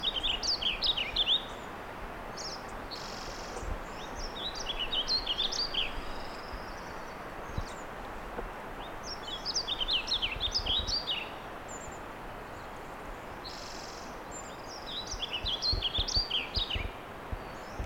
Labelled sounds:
Warbling Vireo (Vireo gilvus)
- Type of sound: song
- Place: Lily Gulch, Marin County, California, United States
- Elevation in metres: 220
- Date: 2017-05-06 08:00